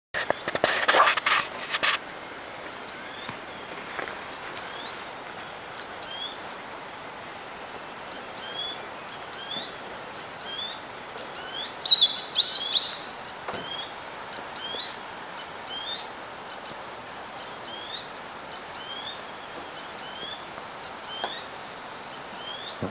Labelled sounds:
Rufous Spinetail (Synallaxis unirufa)
- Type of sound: song
- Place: Baños de Agua Santa, Cantón Baños, Tungurahua, Ecuador
- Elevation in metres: 2733
- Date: 2016-04-27 6:48
- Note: 4/27 6:48am Cabin Level